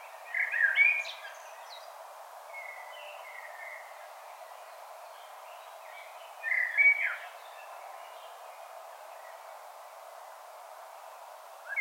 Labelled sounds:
Common Blackbird (Turdus merula)
- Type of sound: song